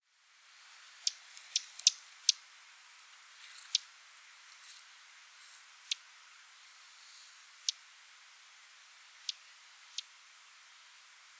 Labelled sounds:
Dusky Warbler (Phylloscopus fuscatus)
- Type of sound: call
- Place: Santpoort-Noord, Velsen, North Holland, Netherlands
- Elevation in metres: 10
- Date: 2014-11-06 12:30